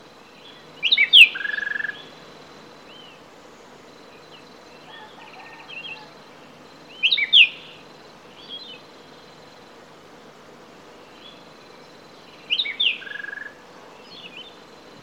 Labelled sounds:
Bar-winged Wood Wren (Henicorhina leucoptera)
- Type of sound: song
- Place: Chinapintza, Cordillera del Condor, Zamora-Chinchipe, Ecuador
- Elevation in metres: 1900
- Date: 2011-08-12 8:00
- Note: Natural voc